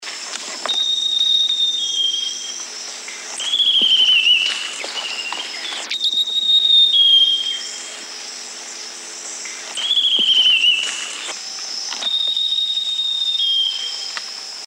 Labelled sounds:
Chestnut-bellied Fantail (Rhipidura hyperythra)
- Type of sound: song
- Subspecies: castaneothorax
- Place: Varirata National Park, National Capital District, Papua New Guinea
- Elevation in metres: 850
- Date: 1990-07-07 07:00